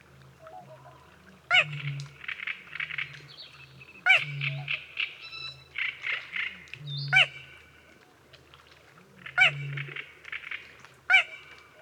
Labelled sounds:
Little Crake (Zapornia parva)
- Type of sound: song
- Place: Kvāpānu dīķi, Latvia
- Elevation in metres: 90
- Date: 2008-04-28 03:27